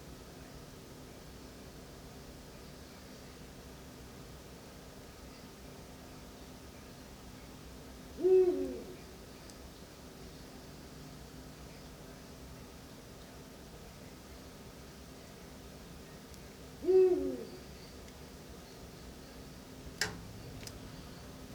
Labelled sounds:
Eurasian Eagle-Owl (Bubo bubo)
- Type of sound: song